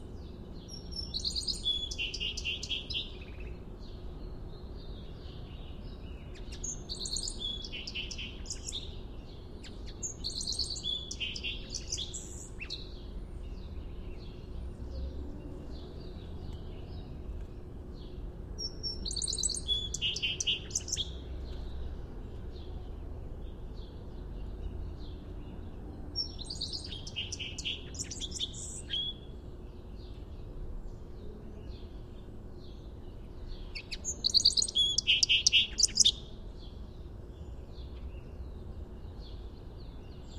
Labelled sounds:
Song Sparrow (Melospiza melodia)
- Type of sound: song
- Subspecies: mexicana
- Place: Mx, Distrito Federal, Lomas de Bezares, Calle Colina, Mexico
- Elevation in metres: 2400
- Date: 2016-03-13 07:00